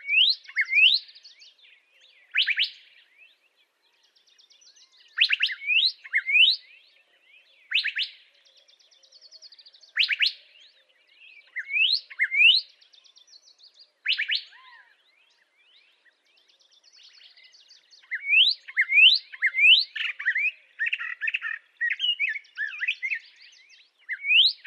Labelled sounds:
Curve-billed Thrasher (Toxostoma curvirostre)